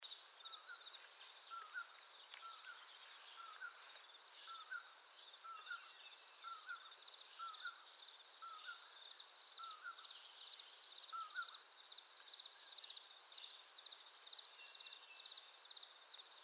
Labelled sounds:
Common Poorwill (Phalaenoptilus nuttallii)
- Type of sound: song
- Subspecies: nuttallii
- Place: Snake Creek, Great Basin N.P., Nevada, United States
- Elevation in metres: 2000
- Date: 2018-06-09 04:49